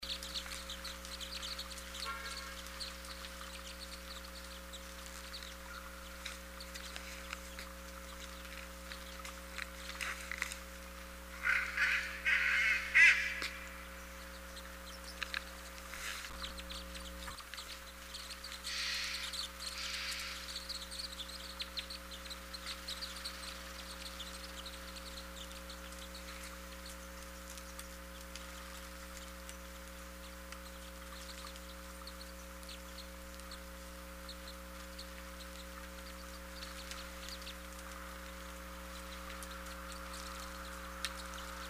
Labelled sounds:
Red Crossbill (Loxia curvirostra)
- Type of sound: call, flight call
- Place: Tofino, Alberni-Clayoquot, British Columbia, Canada
- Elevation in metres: 10
- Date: 2014-12-26 10:00
- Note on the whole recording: Flock feeding at western hemlock seeds, taking flight at 1:01. A few Type 1 calls mixed in. Hum from powerlines in background